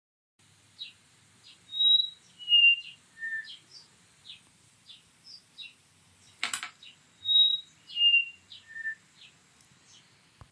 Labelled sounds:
Brown-throated Wattle-eye (Platysteira cyanea)
- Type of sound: call, song
- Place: Mweso, North-Kivu, Congo (Democratic Republic)
- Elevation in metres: 1500
- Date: 2019-08-28 06:00